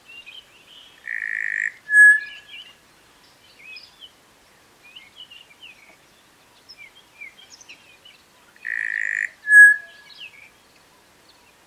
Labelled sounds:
Bokmakierie (Telophorus zeylonus)
- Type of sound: song
- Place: Rietvlei nr 2, Montagu, Western Cape, South Africa
- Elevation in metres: 440
- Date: 2017-09-20 08:02
- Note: grrr too! song phrase